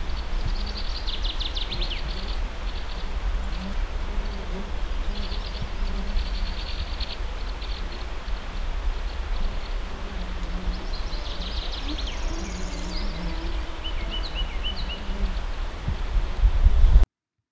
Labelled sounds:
Two-barred Crossbill (Loxia leucoptera)